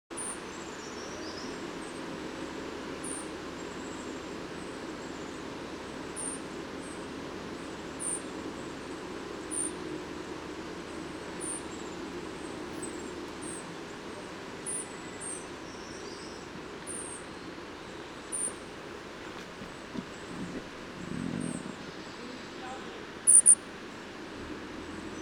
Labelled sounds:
Ferruginous Flycatcher (Muscicapa ferruginea)
- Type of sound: call
- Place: Ren’ai Township, Nantou County, Taiwan Province, Taiwan
- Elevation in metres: 2600
- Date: 2018-06-29 14:45